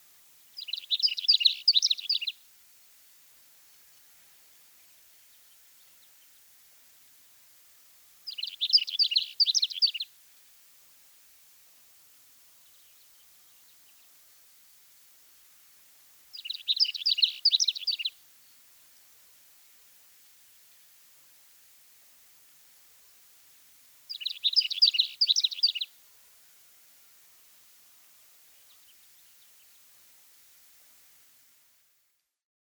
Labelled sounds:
Bell's Sparrow (Artemisiospiza belli)
- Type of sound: song